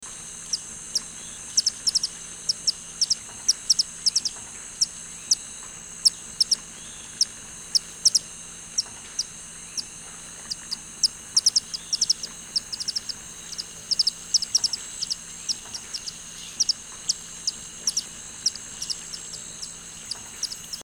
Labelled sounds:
White-crested Coquette (Lophornis adorabilis)
- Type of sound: call
- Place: Rincon, Puntarenas, Costa Rica
- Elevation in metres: 10
- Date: 2013-03-02 13:00
- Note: natural vocalization; calls from a female bird visiting some roadside porterweed. Surrounding habitat was patchy secondary forest